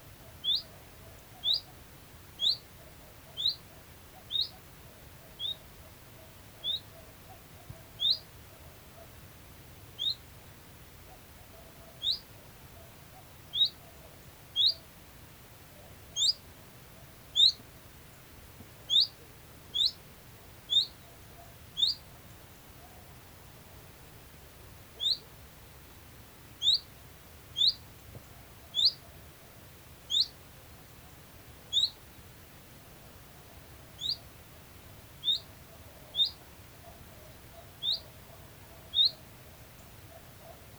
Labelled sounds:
Common Chiffchaff (Phylloscopus collybita)
- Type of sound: call